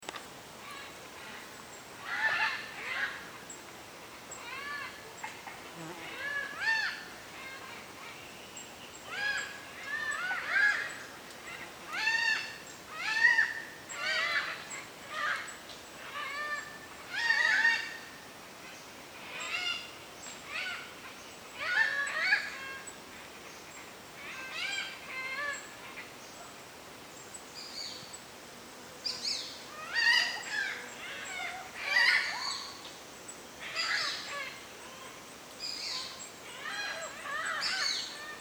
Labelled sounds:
Malabar Grey Hornbill (Ocyceros griseus)
- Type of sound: call
- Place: Aglote, South Goa, Goa, India
- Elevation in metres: 100
- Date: 2014-06-02 08:30
- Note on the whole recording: Was the recording modified significantly? No. Habitat: Wet Evergreen Forest. Behavior: Three birds One male, One female and One Juvenile appearing to call each other. All three were near by